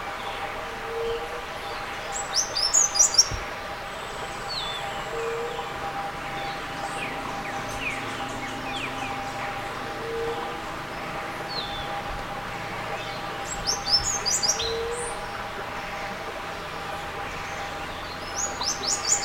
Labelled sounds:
Dusky-headed Brushfinch (Atlapetes fuscoolivaceus)
- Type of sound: song